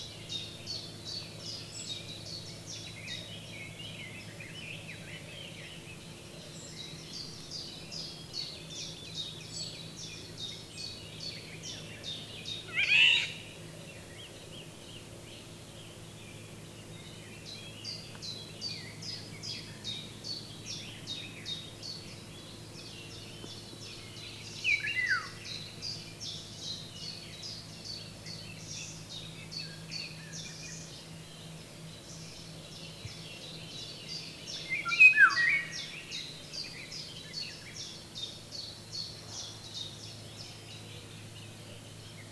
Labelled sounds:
Eurasian Golden Oriole (Oriolus oriolus)